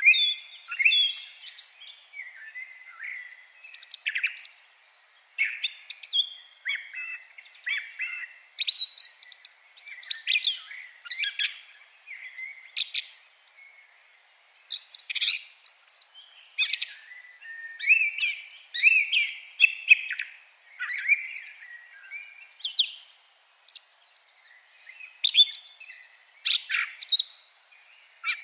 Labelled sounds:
Song Thrush (Turdus philomelos)